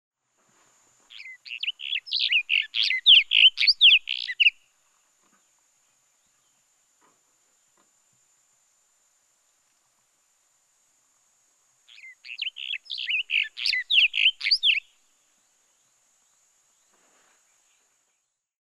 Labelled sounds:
Mountain Wheatear (Myrmecocichla monticola)
- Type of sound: song
- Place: Namibgrens guest farm, Namibia
- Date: 2016-11-06 5:15